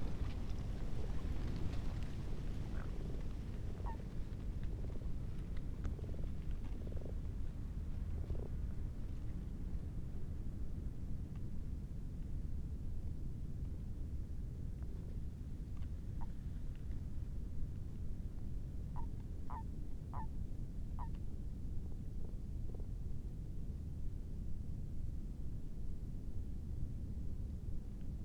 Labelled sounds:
Common Frog (Rana temporaria)
- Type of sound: advertisement call